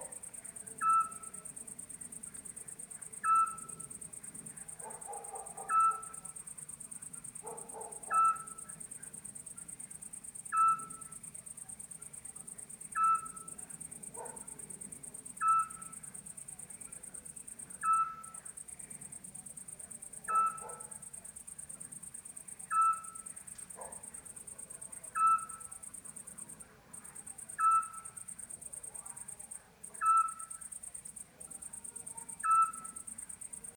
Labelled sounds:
Eurasian Scops Owl (Otus scops)
- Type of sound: call